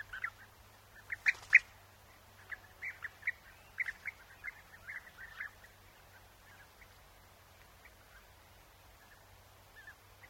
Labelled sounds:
European Bee-eater (Merops apiaster)